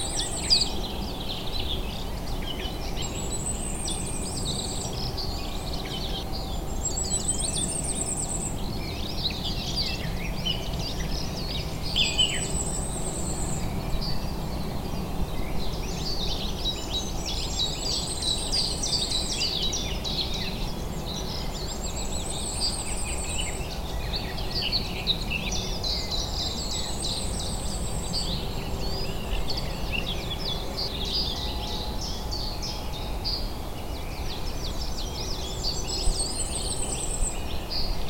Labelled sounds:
Common Firecrest (Regulus ignicapilla)
- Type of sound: song